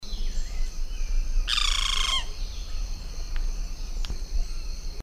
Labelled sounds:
Boat-billed Flycatcher (Megarynchus pitangua)
- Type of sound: call
- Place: Puntarenas, Costa Rica
- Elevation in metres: 1400
- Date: 2013-05-30 16:07